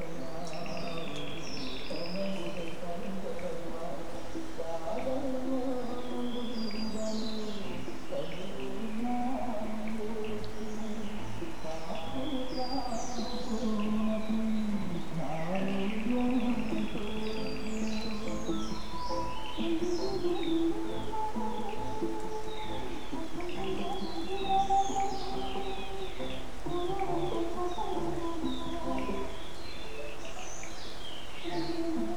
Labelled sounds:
White-bellied Blue Robin (Sholicola albiventris)
- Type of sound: song